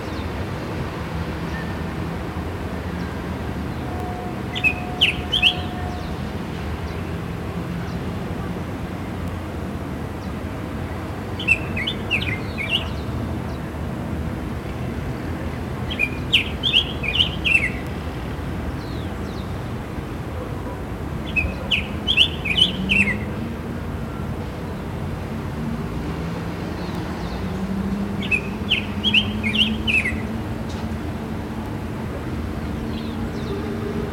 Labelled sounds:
Golden Grosbeak (Pheucticus chrysogaster)
- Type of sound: song
- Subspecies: chrysogaster
- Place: Pichincha: El Batán, Quito, Ecuador
- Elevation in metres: 2800
- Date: 2012-03-22 16:23
- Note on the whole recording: Garden